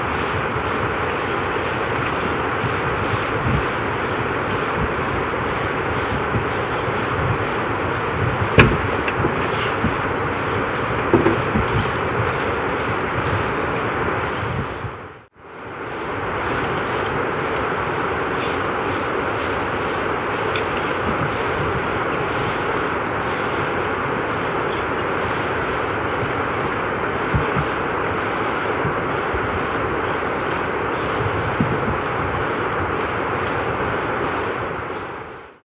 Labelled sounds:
Andean Emerald (Uranomitra franciae)
- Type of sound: song